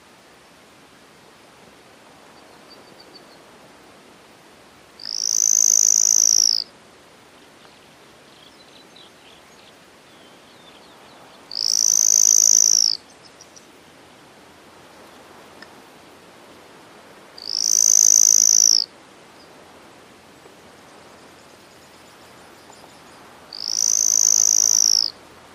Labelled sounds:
Bay-capped Wren-Spinetail (Spartonoica maluroides)
- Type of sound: song